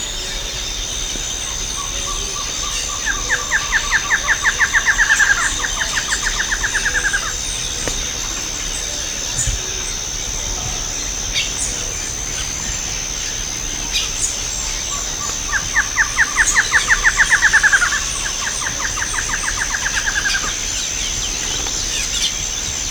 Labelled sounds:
Bar-crested Antshrike (Thamnophilus multistriatus)
- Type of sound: call